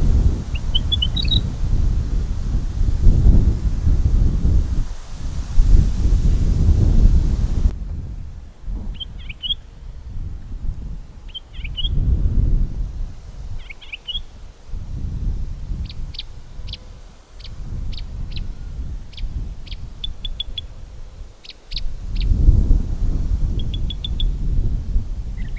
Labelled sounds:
Large-billed Lark (Galerida magnirostris)